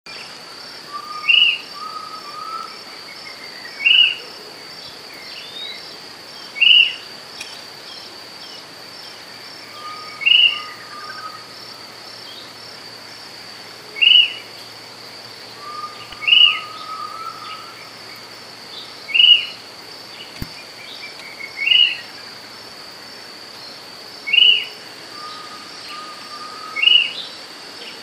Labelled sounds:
Short-crested Flycatcher (Myiarchus ferox)
- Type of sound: song
- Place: Britânia, Goiás, Brazil
- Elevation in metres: 280
- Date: 2018-08-25 6:13
- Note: Suspeito de Leptotila verreauxi (Juriti pupu)